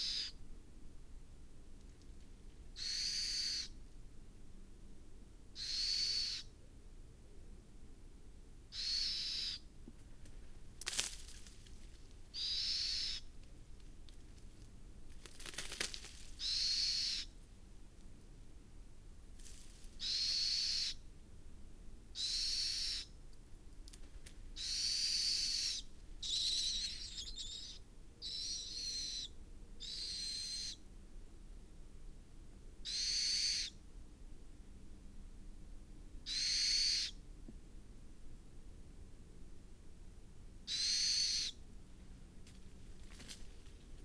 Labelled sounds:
Little Owl (Athene noctua)
- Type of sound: call
- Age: juvenile
- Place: Ryedale District (near Helperthorpe), North Yorkshire, England, United Kingdom
- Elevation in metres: 70
- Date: 2017-07-17 22:58
- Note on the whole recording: Little owl call ... two fledglings ... not filtered ... parabolic ... background noise